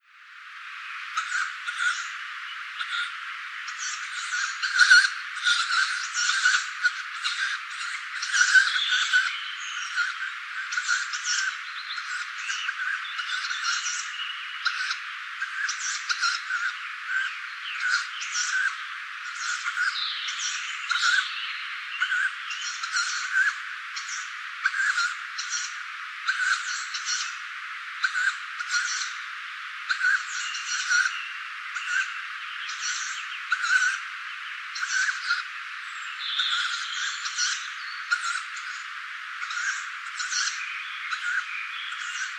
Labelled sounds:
Tawny Owl (Strix aluco)
- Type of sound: call
- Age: juvenile
- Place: Riesewohld, Dithmarschen, Schleswig-Holstein, Germany
- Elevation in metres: 40
- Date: 2005-05-29
- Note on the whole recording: In mixed dedicuous forest